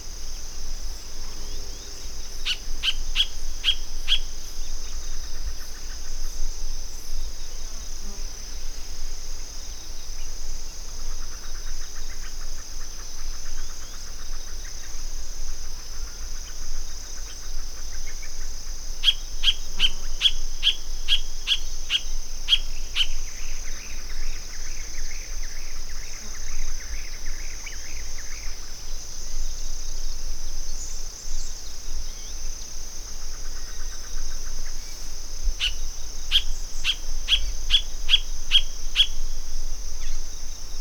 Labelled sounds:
Superb Sunbird (Cinnyris superbus)
- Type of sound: call
- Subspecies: buvuma
- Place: Ngogo Research Camp, Kibale National Park, Kabarole, Western Region, Uganda
- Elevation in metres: 1400
- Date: 2013-03-06 08:00
- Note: A male feeding in a flowering Erythrina abyssinica